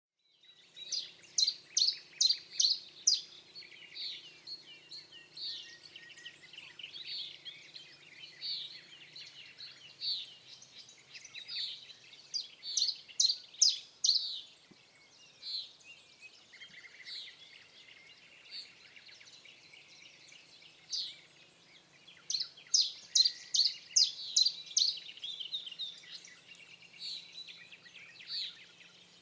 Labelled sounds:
Common Chiffchaff (Phylloscopus collybita)
- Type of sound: song
- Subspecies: menzbieri
- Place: Darkesh, Maneh Va Samalqan, North Khorasan Province, Iran
- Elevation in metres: 1400
- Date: 2022-04-30 06:15